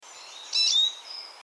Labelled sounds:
Eurasian Siskin (Spinus spinus)
- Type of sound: call
- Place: Dwingelderveld, Drenthe, Netherlands
- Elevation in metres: 5
- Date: 2009-03-31